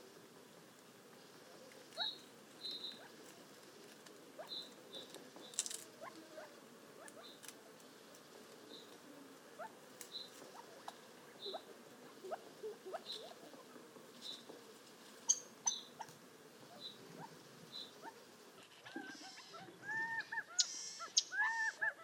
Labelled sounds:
Gambel's Quail (Callipepla gambelii)
- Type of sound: call